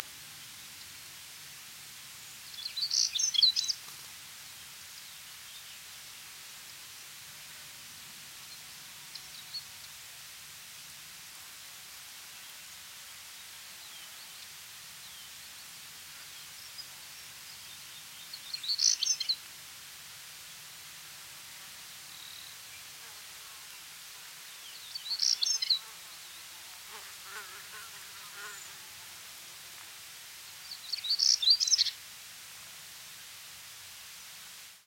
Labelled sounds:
European Stonechat (Saxicola rubicola)
- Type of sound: song
- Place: Rougon, Alpes-de-Haute-Provence, Provence-Alpes-Côte d'Azur, France
- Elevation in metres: 1200
- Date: 2019-07-10 09:00
- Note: spectacled warbler (Sylvia conspicillata)?